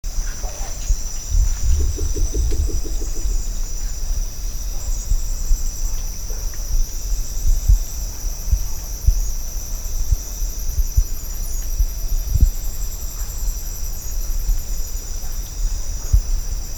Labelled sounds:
Spectacled Owl (Pulsatrix perspicillata)
- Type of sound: song
- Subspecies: perspicillata
- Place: Tucurui dam, left bank of the lake, Brazil
- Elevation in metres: 80
- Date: 2007-04-13 20:30
- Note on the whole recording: Terra firme forest in an "island" formed by the dam flooding